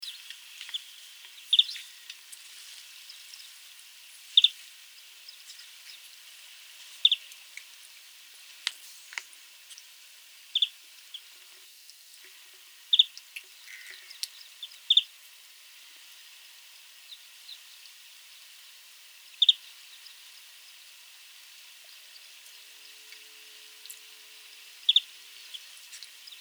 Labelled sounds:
Lesser Sand Plover (Charadrius mongolus)
- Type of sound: call
- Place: Agshi Mudflats, North Goa, Goa, India
- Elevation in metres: 0
- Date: 2020-10-04 08:30